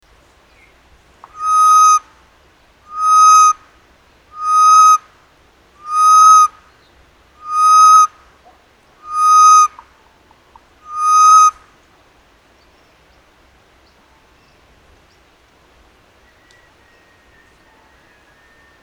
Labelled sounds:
Grey-headed Bushshrike (Malaconotus blanchoti)
- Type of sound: song
- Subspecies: approximans
- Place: Awash National Park, Ethiopia
- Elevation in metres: 1000
- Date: 2014-12-24 07:00
- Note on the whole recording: song from a single bird moving at mid-level through dense thornscrub adjacent to a tall riparian corridor